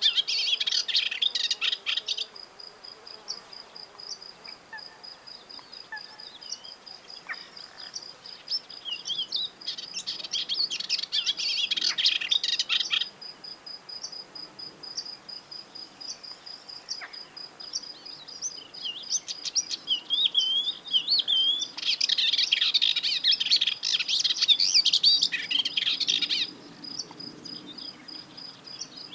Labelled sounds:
Melodious Warbler (Hippolais polyglotta)
- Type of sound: song